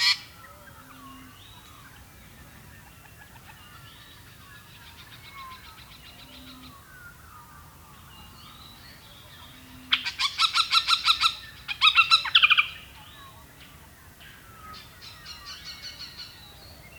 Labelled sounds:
Purple-gaped Honeyeater (Lichenostomus cratitius)